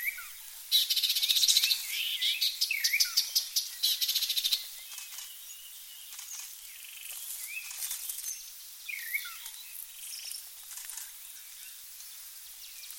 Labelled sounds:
Chestnut-capped Babbler (Timalia pileata)